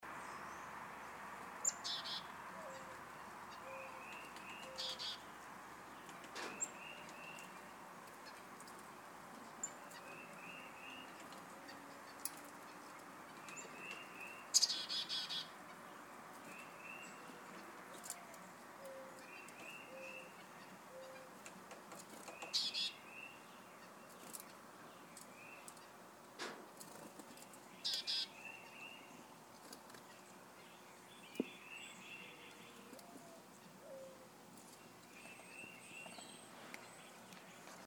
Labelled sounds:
Black-capped Chickadee (Poecile atricapillus)
- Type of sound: call, flight call
- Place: Slaterville Rd @ Honness (near Ithaca), Tompkins County, New York, United States
- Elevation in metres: 240
- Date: 2019-03-02 07:00